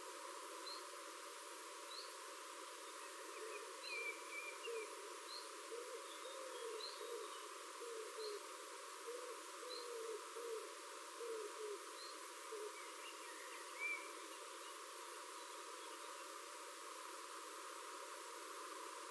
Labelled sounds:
Common Chiffchaff (Phylloscopus collybita)
- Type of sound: call